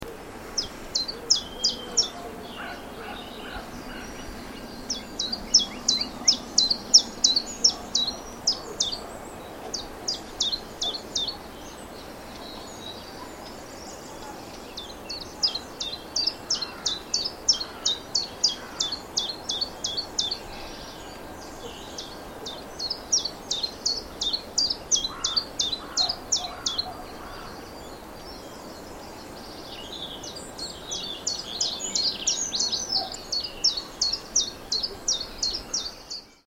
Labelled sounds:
Common Chiffchaff (Phylloscopus collybita)
- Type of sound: song
- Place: Sisalde, Ames, A Coruña, Galicia, Spain
- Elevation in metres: 30
- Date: 2021-03-21 09:30